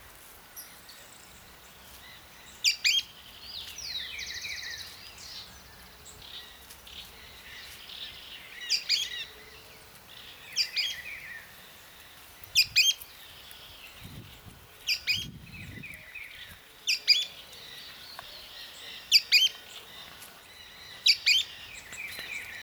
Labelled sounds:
Sooty-fronted Spinetail (Synallaxis frontalis)
- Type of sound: call